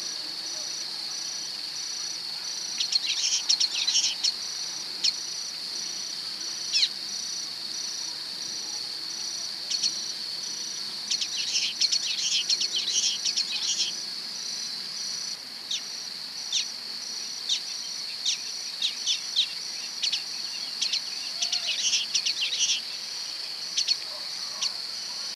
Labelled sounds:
Common Waxbill (Estrilda astrild)